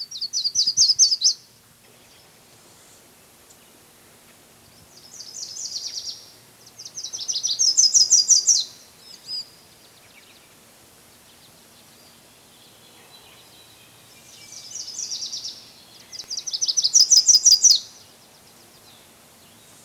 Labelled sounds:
Slate-throated Whitestart (Myioborus miniatus)
- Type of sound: song